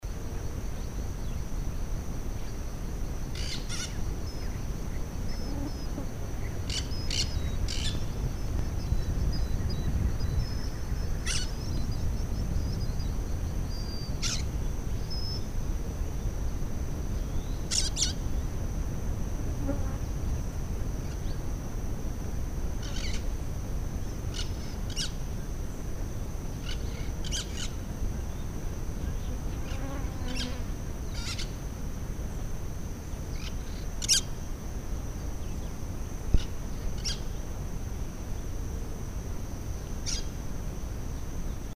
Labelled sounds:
Brown-throated Parakeet (Eupsittula pertinax)
- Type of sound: call
- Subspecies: paraensis
- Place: Maues, state of Amazonas, Brazil
- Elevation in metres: 100
- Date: 2009-02-21 09:00
- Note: on campina vegetation